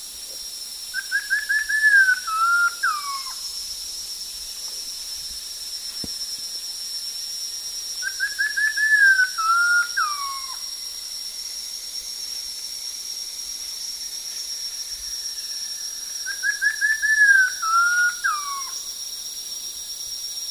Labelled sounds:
Black-throated Wren-Babbler (Turdinus atrigularis)